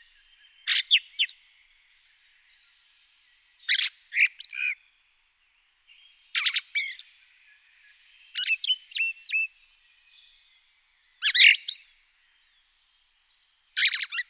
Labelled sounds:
Ring Ouzel (Turdus torquatus)
- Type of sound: song